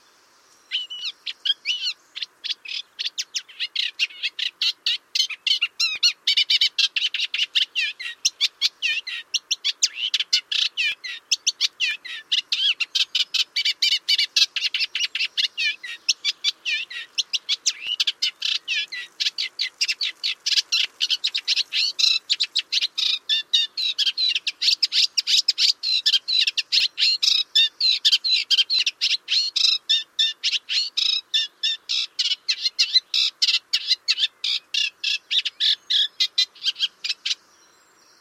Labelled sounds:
Eurasian Reed Warbler (Acrocephalus scirpaceus)
- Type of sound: song
- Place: Moirans, France
- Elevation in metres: 185
- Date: 2000-05-14